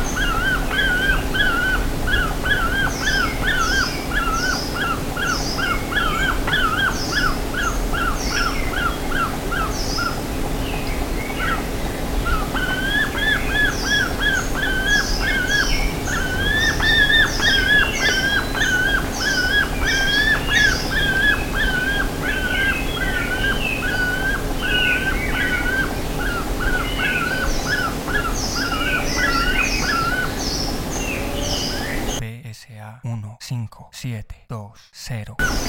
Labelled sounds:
Andean Guan (Penelope montagnii)